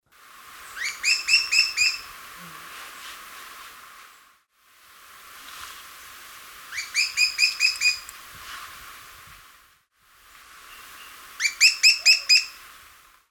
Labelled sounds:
Black-throated Tody-Tyrant (Hemitriccus granadensis)
- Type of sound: call
- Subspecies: pyrrhops
- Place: Zamora-Chinchipe: Tapichalaca reserve, Quebrada Honda, Ecuador
- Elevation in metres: 2500